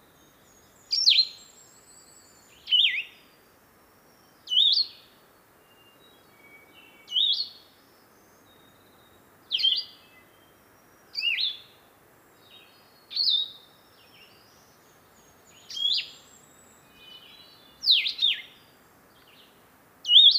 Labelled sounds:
Blue-headed Vireo (Vireo solitarius)
- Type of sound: song